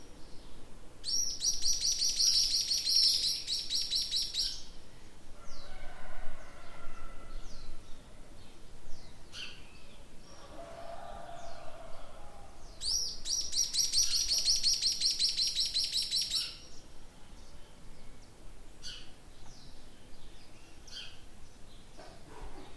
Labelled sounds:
Social Flycatcher (Myiozetetes similis)
- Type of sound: duet, song
- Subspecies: pallidiventris
- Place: Caxambu, Minas Gerais, Brazil
- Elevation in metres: 900
- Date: 2018-05-06 07:00